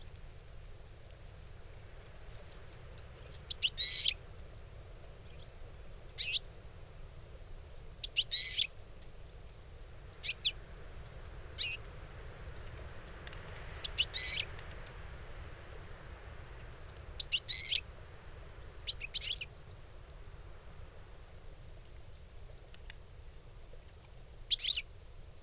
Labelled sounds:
European Goldfinch (Carduelis carduelis)